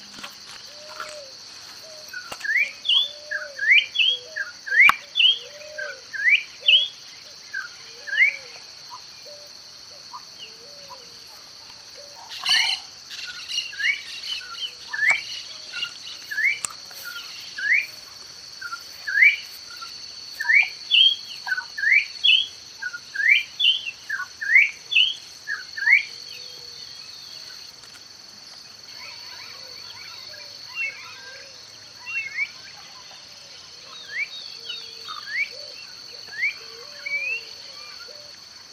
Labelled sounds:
Orange-backed Troupial (Icterus croconotus)
- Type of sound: song